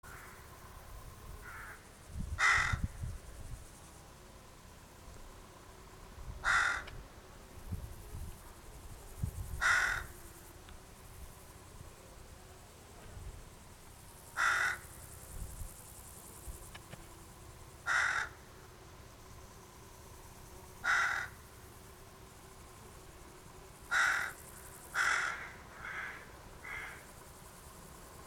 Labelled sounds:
Carrion Crow (Corvus corone)
- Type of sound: call
- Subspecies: orientalis
- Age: juvenile
- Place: Khonuu, Momskiy Natsional'nyy Ulus, Respublika Sakha (Yakutiya), Russian Federation
- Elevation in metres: 190
- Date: 2018-07-13 07:30